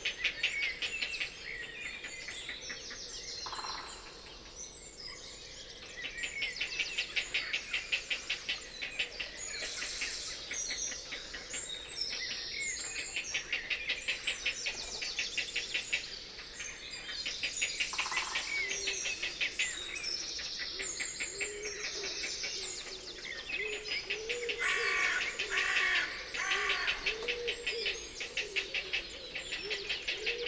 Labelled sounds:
Grey Heron (Ardea cinerea)